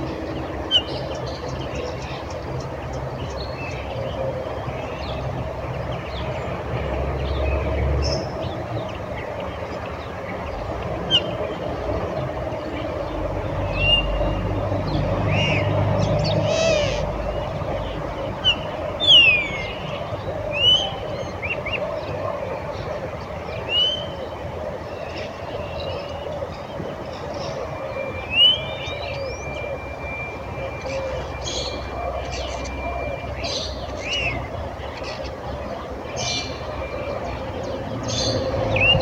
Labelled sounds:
Common Starling (Sturnus vulgaris)
- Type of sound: call, song, subsong
- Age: adult
- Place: Legnaro, Provincia di Padova, Veneto, Italy
- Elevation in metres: 10
- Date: 2023-02-22 07:30